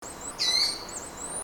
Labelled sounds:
Brown-banded Antpitta (Grallaria milleri)
- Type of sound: alarm note
- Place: Rio Blanco, Manizales, Caldas, Colombia
- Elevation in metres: 2500
- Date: 2010-01-27 09:30